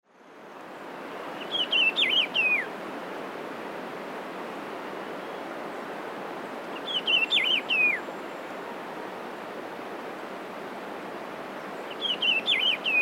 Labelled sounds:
Rufous-browed Peppershrike (Cyclarhis gujanensis)
- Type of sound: song
- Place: Hoya de Loja - Quebrada El Volcán, Ecuador
- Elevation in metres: 2200
- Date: 2016-07-14 07:00